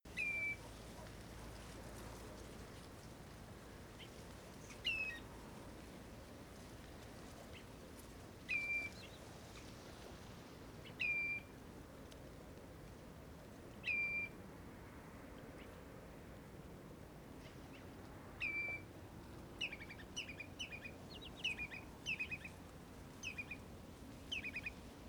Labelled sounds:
Common Redshank (Tringa totanus)
- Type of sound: call
- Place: Gmina Rydzyna (near Dąbcze), leszczyński, wielkopolskie, Poland
- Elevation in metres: 90
- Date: 2020-08-14 18:22
- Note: Small water reservoir (ca. 40 ha). The same bird as on XC 622908.Recorder Zoom H1N